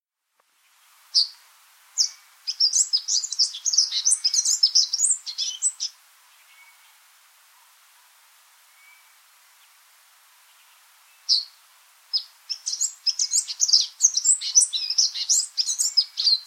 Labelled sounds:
Greater Double-collared Sunbird (Cinnyris afer)
- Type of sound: song
- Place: Shaw Park, Bathurst District, Eastern Cape, South Africa
- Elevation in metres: 70
- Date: 2018-08-31 09:50
- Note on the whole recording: Singing from tree canopy in fairly open bush